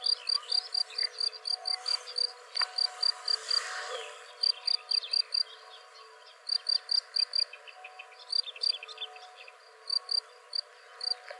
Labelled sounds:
Field Cricket (Gryllus campestris)
- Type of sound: song